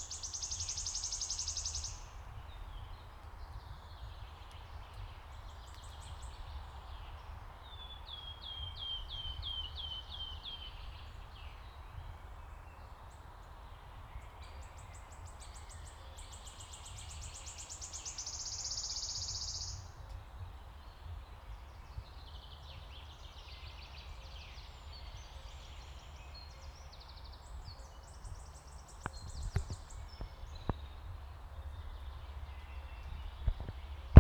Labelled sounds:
Wood Warbler (Phylloscopus sibilatrix)
- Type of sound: song